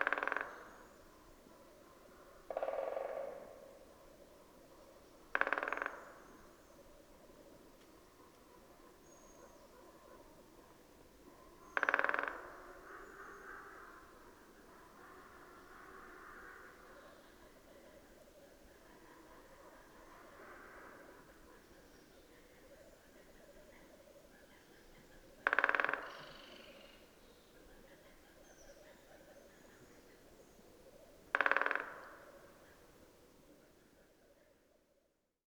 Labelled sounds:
Great Spotted Woodpecker (Dendrocopos major)
- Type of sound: drumming